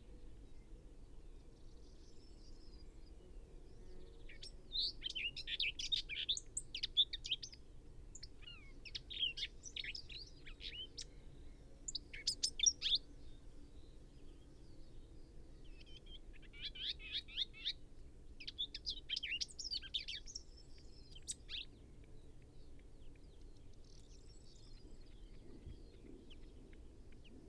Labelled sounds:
Common Whitethroat (Curruca communis)